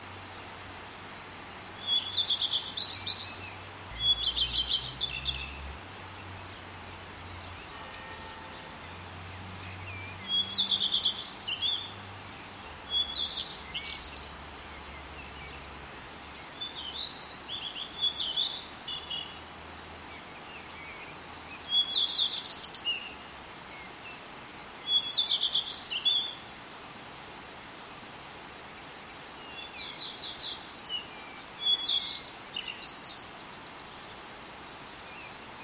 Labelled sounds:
Common Redstart (Phoenicurus phoenicurus)
- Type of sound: duo of 2 males near in the same site
- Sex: male
- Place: Brione (Verzasca), Locarno, Ticino, Switzerland
- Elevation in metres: 750
- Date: 2014-04-29 05:30